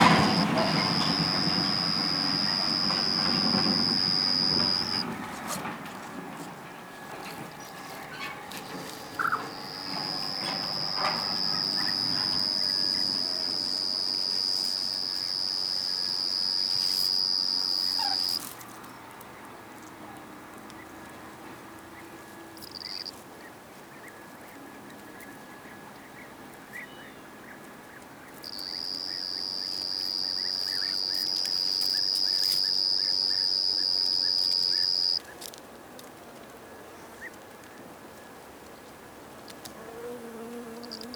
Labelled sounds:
Striped Marsh-cricket (Pteronemobius lineolatus)
- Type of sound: calling song
- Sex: male
- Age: adult
- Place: (Extremadura - Cáceres); 2 km W of Miajadas, 2016-07-01 loc 1, Spain
- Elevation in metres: 285
- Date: 2016-07-01 13:15